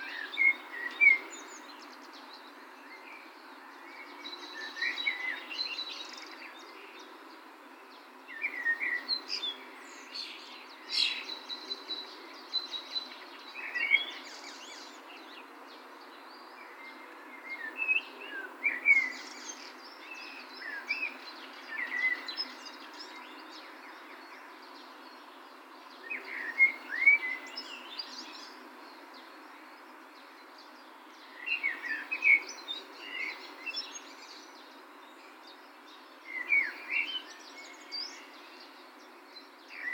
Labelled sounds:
Common Blackbird (Turdus merula)